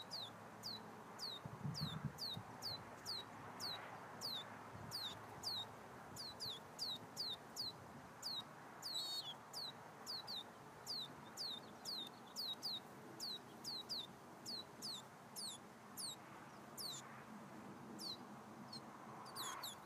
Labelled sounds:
Lesser Goldfinch (Spinus psaltria)